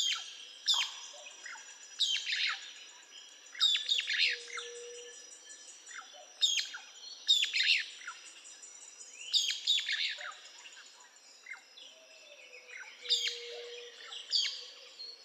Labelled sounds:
Social Flycatcher (Myiozetetes similis)